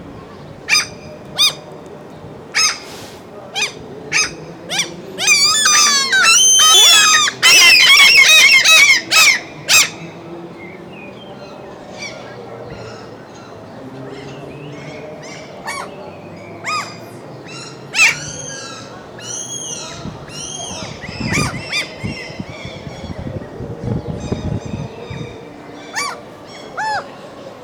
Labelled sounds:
Common Gull (Larus canus)
- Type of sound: call
- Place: Tuomiokirkko, Turku, Varsinais-Suomi, Finland
- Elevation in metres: 10
- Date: 2023-05-22 19:45